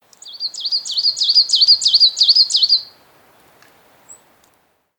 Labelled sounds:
Coal Tit (Periparus ater)
- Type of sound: song
- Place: Hämeenlahti, Jyväskylä, Central Finland, Finland
- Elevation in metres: 80
- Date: 2008-02-17 07:00